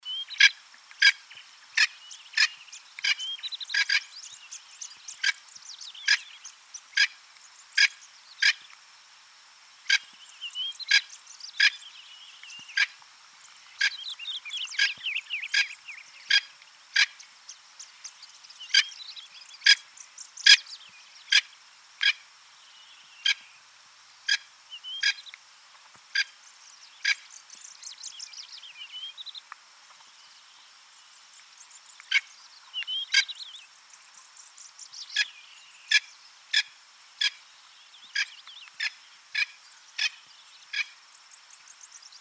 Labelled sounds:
Yellow-necked Spurfowl (Pternistis leucoscepus)
- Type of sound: call
- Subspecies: leucoscepus
- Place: Shaba National Reserve, Kenya
- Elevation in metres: 800
- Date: 2018-11-18 07:47